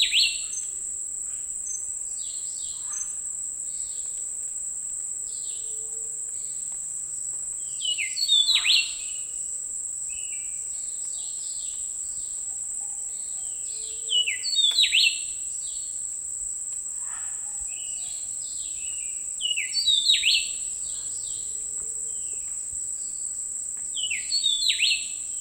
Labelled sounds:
Rufous-breasted Wren (Pheugopedius rutilus)
- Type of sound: song